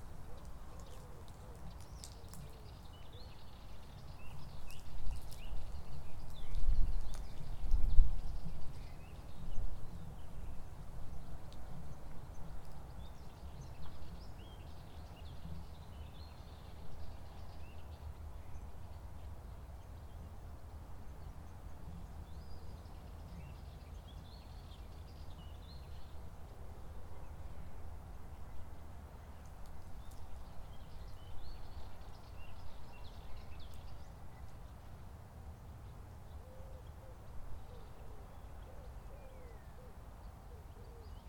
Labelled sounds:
Sardinian Warbler (Curruca melanocephala)
- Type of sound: song